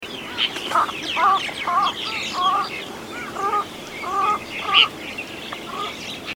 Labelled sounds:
Chinese Pond Heron (Ardeola bacchus)
- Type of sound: flight call
- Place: Hong Kong, North District, New Territories, China
- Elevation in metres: 5
- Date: 2013-11-09 14:39